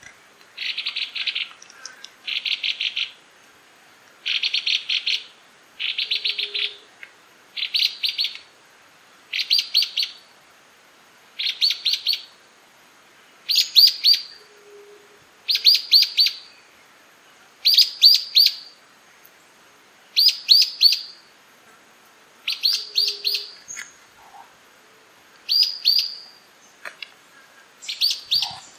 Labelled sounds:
Ochre-cheeked Spinetail (Synallaxis scutata)
- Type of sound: alarm call, song
- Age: adult
- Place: Silvânia, Goiás, Floresta Nacional de Silvânia., Brazil
- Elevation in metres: 950
- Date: 2022-03-11 10:10